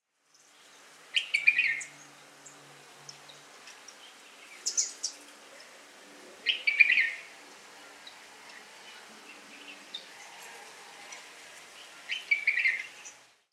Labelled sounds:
Red-whiskered Bulbul (Pycnonotus jocosus)
- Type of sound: song
- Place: Richmond, New South Wales, Australia
- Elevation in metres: 10
- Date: 2015-09-09 15:30